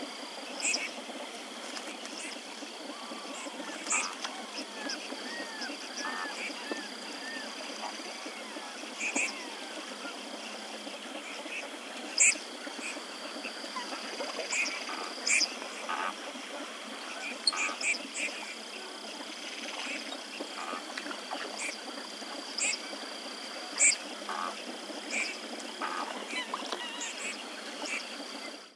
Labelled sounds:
Red-crested Pochard (Netta rufina)
- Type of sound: call
- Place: La Puebla del Río, Sevilla, Spain
- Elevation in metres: 10
- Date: 2016-02-04 22:30
- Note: Recorded at night in a big but shallow lake with plenty of shore vegetation